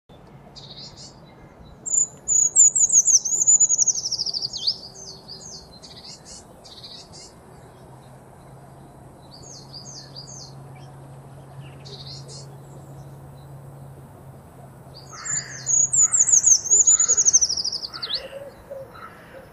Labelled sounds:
Eurasian Treecreeper (Certhia familiaris)
- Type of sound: song
- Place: Dahme-Spreewald (near Königs Wusterhausen), Brandenburg, Germany
- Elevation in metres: 40
- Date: 2019-02-16 08:35